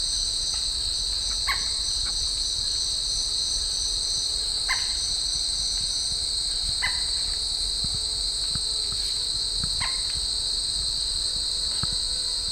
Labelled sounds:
Pompadour Cotinga (Xipholena punicea)
- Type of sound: call
- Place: Loma de Cotudos general area, Colombia
- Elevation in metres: 170
- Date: 2019-08-10 12:22